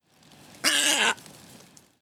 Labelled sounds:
Little Egret (Egretta garzetta)
- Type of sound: flight call
- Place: Lisle-sur-Tarn, Tarn, Occitanie, France
- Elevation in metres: 130
- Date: 2020-07-02 15:20